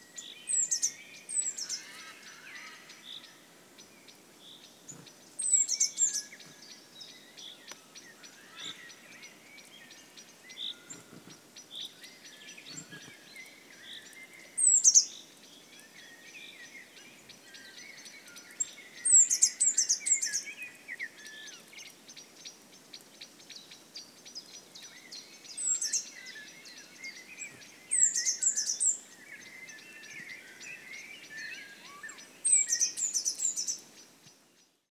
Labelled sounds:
Eurasian Blue Tit (Cyanistes caeruleus)
- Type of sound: call